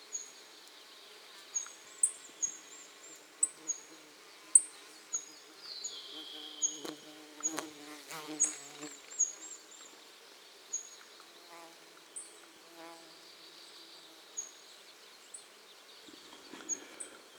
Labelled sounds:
Olive-backed Pipit (Anthus hodgsoni)
- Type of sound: alarm call